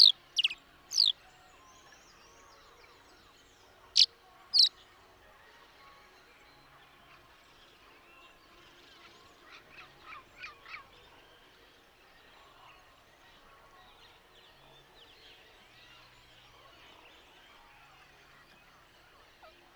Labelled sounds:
Brown-chested Martin (Progne tapera)
- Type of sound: song